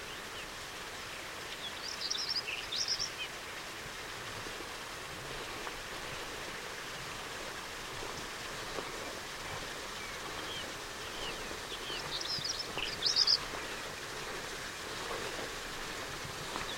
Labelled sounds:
European Stonechat (Saxicola rubicola)
- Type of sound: song